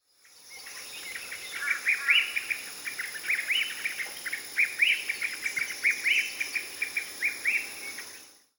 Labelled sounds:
White-gaped Honeyeater (Stomiopera unicolor)
- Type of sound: song
- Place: Middle Point, Northern Territory, Australia
- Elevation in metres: 0
- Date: 2012-10-25 08:00